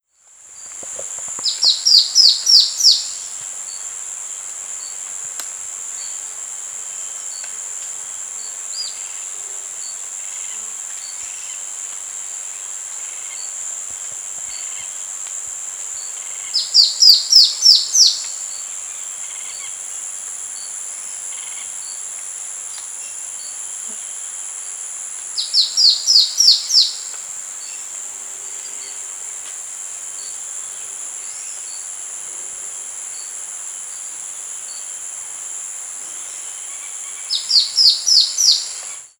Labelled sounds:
Black-throated Antbird (Myrmophylax atrothorax)
- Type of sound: song
- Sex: male
- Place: Cirandeira Bela, Manacapuru, Amazonas, Brazil
- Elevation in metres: 20
- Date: 2019-04-01 06:40
- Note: Edge of the pousada garden